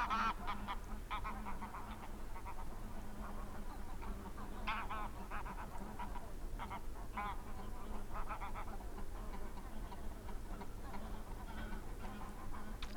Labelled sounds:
Greylag Goose (Anser anser)
- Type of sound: call